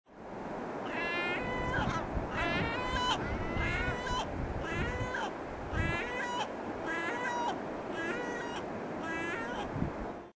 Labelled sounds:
Yellow-legged Gull (Larus michahellis)
- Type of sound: call
- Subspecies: atlantis
- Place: Montaña Clara, Lanzarote, Las Palmas, Canary Islands, Spain
- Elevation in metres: 200
- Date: 2020-01-29 05:00